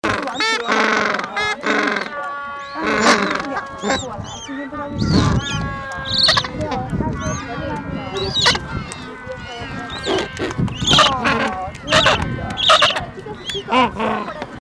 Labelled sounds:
Gentoo Penguin (Pygoscelis papua)
- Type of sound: call
- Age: adult, juvenile
- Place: Isla Martillo, Estancia Haberton, Tierra del Fuego, Argentina
- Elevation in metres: 0
- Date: 2020-01-14 10:30